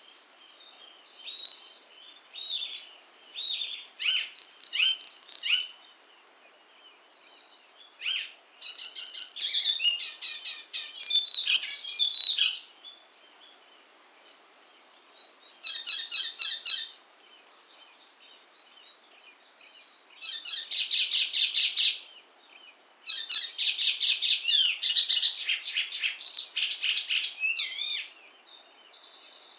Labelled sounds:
Icterine Warbler (Hippolais icterina)